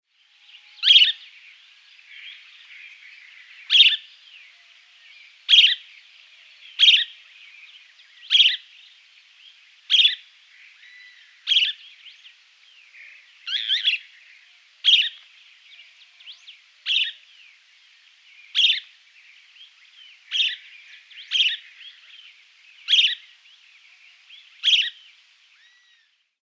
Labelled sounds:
Boat-billed Flycatcher (Megarynchus pitangua)
- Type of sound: call
- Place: Campo Maria, Hayes, Paraguay
- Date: 2000-11-18